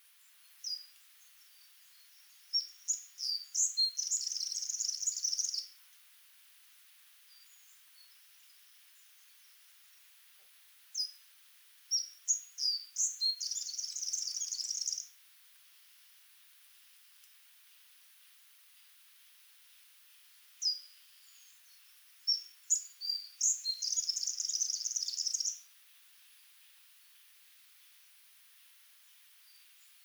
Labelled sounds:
Eastern Double-collared Sunbird (Cinnyris mediocris)
- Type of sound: song
- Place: Ol Donyo Sabuk National Park, Machakos, Kenya
- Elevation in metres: 2000
- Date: 2019-06-02 12:30